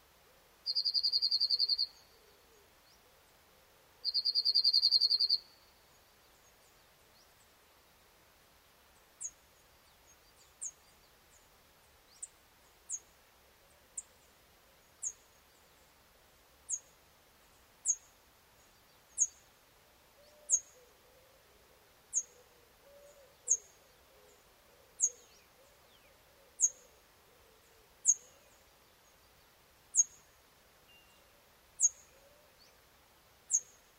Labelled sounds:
Cirl Bunting (Emberiza cirlus)